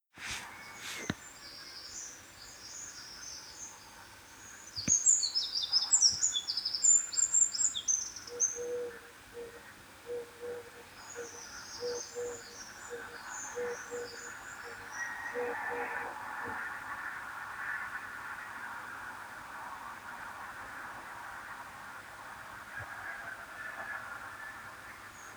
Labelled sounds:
Eurasian Wren (Troglodytes troglodytes)
- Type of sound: song
- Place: Tubize, Brabant Wallon, Wallonie, Belgium
- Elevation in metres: 60
- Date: 2019-08-25 06:30
- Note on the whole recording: Traitement : Amplification -3 dB High pass filter 500 Hz - 6 dB Habitat : Espace boisé centre ville